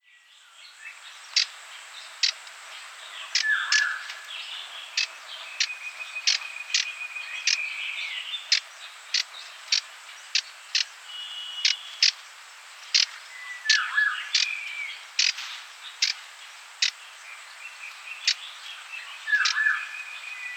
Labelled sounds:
Aberrant Bush Warbler (Horornis flavolivaceus)
- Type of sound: call
- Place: Doi Lang West Slope, Doi Pha Hom Pok National Park, Fang, Chiang Mai, Thailand
- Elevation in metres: 1700
- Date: 2019-02-23 09:08
- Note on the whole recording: Same bird as XC462779